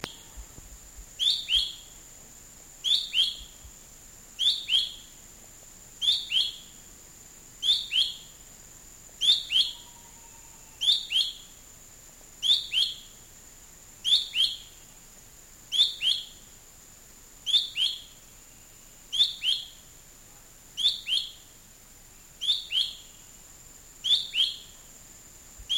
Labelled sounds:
Malaysian Hawk-Cuckoo (Hierococcyx fugax)
- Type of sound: song
- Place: Sumatra, Way Kambas, Indonesia
- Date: 2002-04-28
- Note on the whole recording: Previously published on AVoCet as AV5018. Certainty: 100%. ID determined by: not specifically indicated; recordist normally sees birds recorded and indicates if any question; matches knowns. GPS: GeoHack